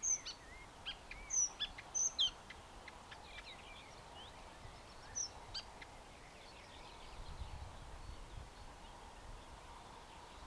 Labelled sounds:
Marsh Warbler (Acrocephalus palustris)
- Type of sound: song